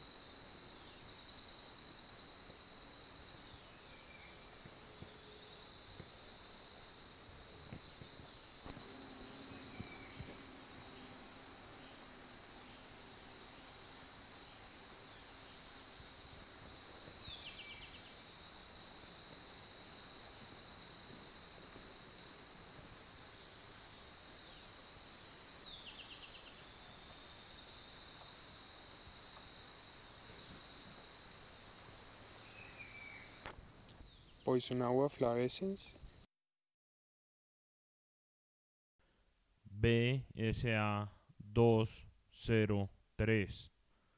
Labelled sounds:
Buff-tailed Coronet (Boissonneaua flavescens)
- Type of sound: call